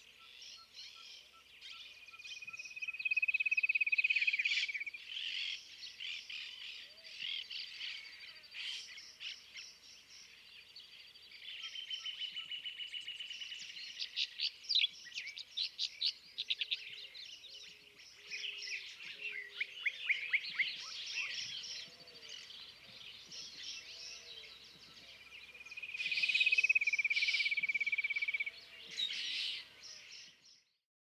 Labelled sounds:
Spotted Nothura (Nothura maculosa)
- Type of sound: song